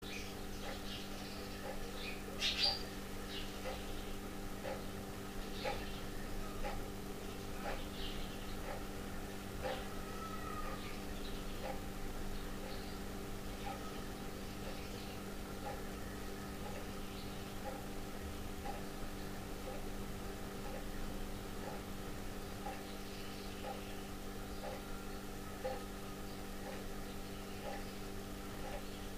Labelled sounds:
Barn Swallow (Hirundo rustica)
- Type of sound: call, flight call, song
- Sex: female, male
- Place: chiclana, cádiz, andalucía, Spain
- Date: 2017-03-20